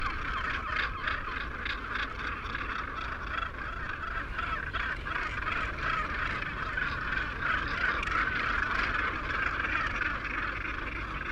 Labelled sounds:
Northern Gannet (Morus bassanus)
- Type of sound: call, flight call
- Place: Bempton, East Riding of Yorkshire, England, United Kingdom
- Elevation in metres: 50
- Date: 2007-08-05
- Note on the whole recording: Gannet calls ... not filtered ... parabolic ... background noise ... recorded early morning